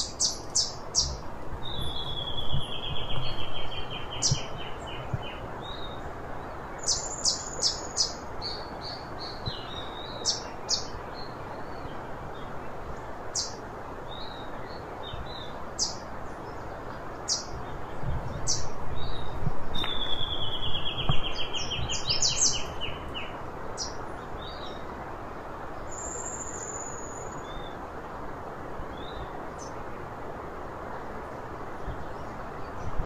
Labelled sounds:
Chestnut-capped Warbler (Basileuterus delattrii)
- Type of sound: call